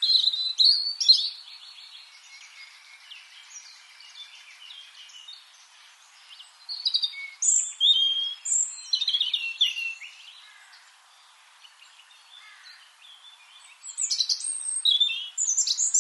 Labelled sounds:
European Robin (Erithacus rubecula)
- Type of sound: song